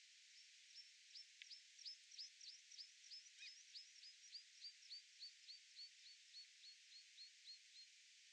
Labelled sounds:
Meadow Pipit (Anthus pratensis)
- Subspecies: pratensis
- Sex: male
- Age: adult
- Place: Argyll and Bute Council, Scotland, United Kingdom
- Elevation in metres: 20
- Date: 2023-06-12 11:00